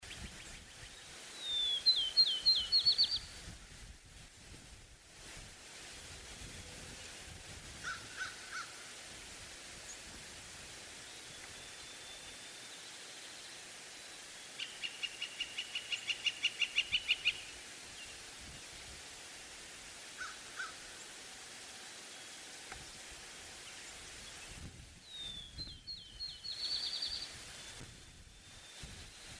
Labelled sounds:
Field Sparrow (Spizella pusilla)
- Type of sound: song
- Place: Stony Creek Metropark, Macomb County, Michigan, United States
- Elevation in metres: 240
- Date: 2016-04-19 11:00